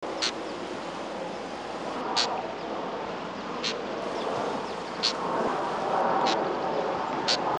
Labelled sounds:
Bearded Mountaineer (Oreonympha nobilis)
- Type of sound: contact chirps
- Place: Huacarpay surrounding area - Cusco, Peru
- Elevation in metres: 3150
- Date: 2007-10-07 07:30
- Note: Emitted by a pair while foraging in wet season